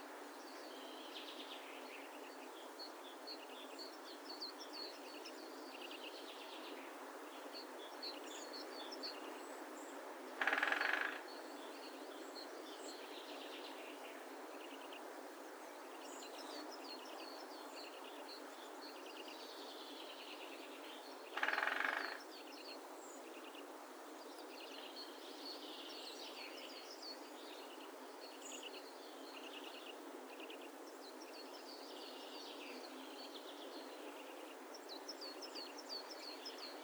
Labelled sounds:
Lesser Spotted Woodpecker (Dryobates minor)
- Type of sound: drumming